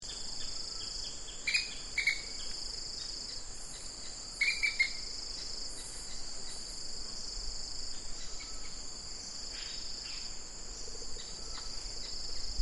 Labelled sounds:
Flammulated Bamboo Tyrant (Hemitriccus flammulatus)
- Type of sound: call, song
- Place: Manu Learning Center, Madre de Dios, Peru
- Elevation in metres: 500
- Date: 2011-06-07 11:22
- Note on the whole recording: near bamboo grove. very sporadic vocalizing